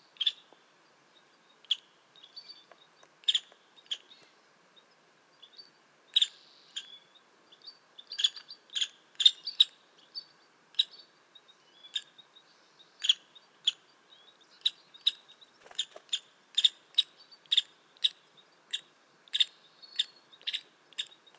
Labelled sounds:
Nuttall's Woodpecker (Dryobates nuttallii)
- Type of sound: call